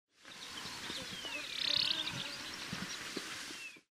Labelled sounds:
Wailing Cisticola (Cisticola lais)
- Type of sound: song
- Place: Memel area, Free State, South Africa
- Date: 2014-10-25 08:00